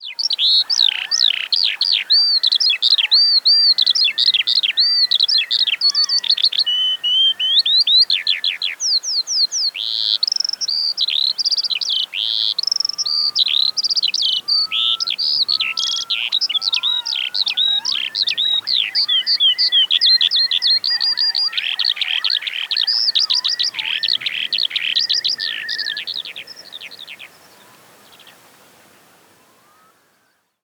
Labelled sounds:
Eurasian Skylark (Alauda arvensis)
- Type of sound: song
- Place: Säräisniemi, Vaala, Kainuu, Finland
- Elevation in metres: 130
- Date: 2022-05-24 04:50